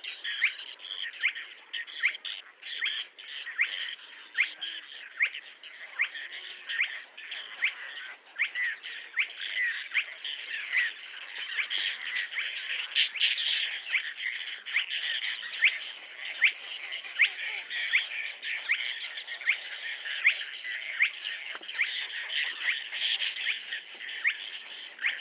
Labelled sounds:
Spotted Crake (Porzana porzana)
- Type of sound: song